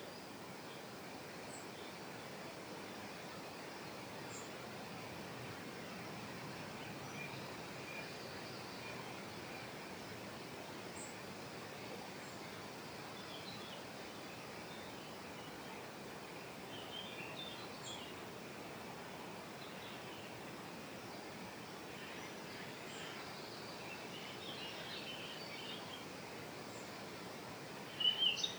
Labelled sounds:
Spotted Flycatcher (Muscicapa striata)
- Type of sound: call